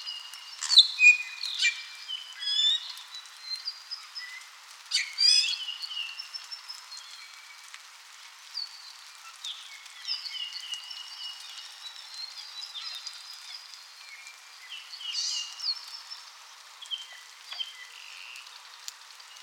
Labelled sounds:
Iiwi (Drepanis coccinea)
- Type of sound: song